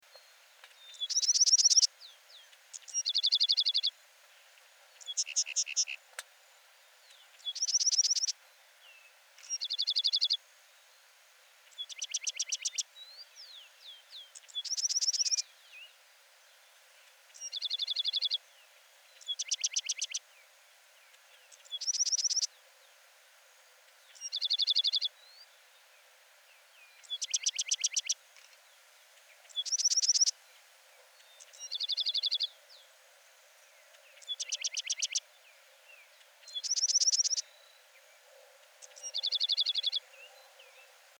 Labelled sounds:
Grass Wren (Cistothorus platensis)
- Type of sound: song
- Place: Barbacena, Minas Gerais, Brazil
- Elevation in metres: 1100
- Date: 2013-11-15 07:57